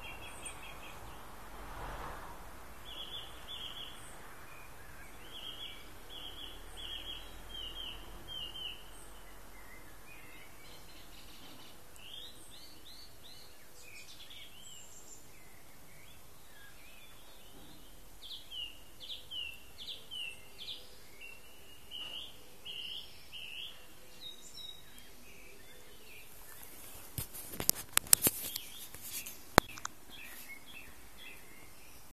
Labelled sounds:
Song Thrush (Turdus philomelos)
- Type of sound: song